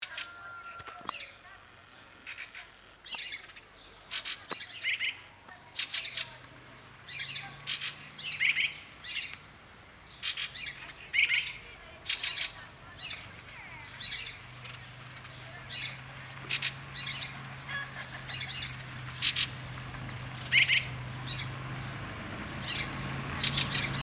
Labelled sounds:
Fieldfare (Turdus pilaris)
- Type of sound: song
- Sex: male
- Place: Toky, Pidvolochys'kyi district, Ternopil's'ka oblast, Ukraine
- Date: 2016-05-08 18:46